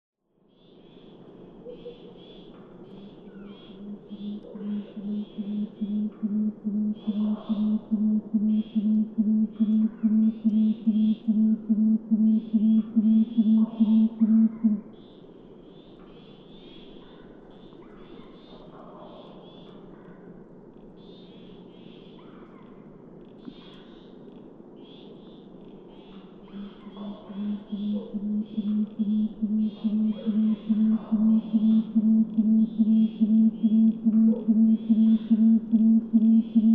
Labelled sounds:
Tawny Frogmouth (Podargus strigoides)
- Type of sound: song
- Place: Heathcote-Graytown National Park--Plantation Track Dam, Victoria, Australia
- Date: 2023-10-14 20:00